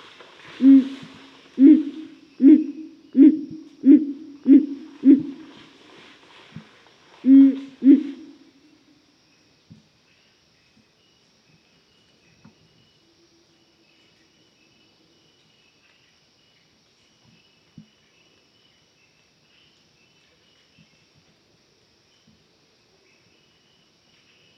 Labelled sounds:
Vermiculated Fishing Owl (Scotopelia bouvieri)
- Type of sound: song